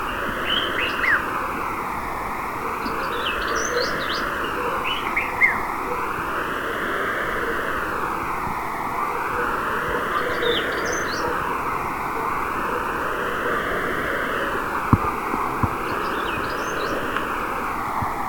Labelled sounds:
Dark-capped Bulbul (Pycnonotus tricolor)
- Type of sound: song
- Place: Thika, Chania Falls, Kenya
- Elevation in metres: 1475
- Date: 2000-07-09